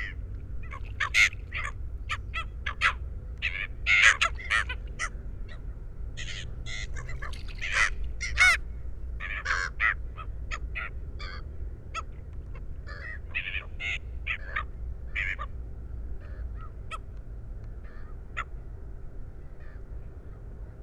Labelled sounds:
Slender-billed Gull (Chroicocephalus genei)
- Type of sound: call